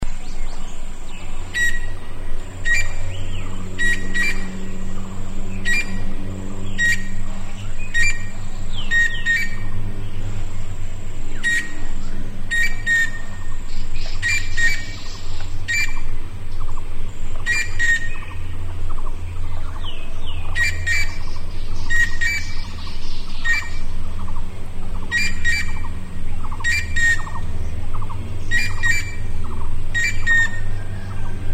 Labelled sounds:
Chestnut-winged Cuckoo (Clamator coromandus)
- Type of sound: song
- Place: Tea estate near Kaziranga National Park, India
- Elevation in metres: 100
- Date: 2011-04-14 06:10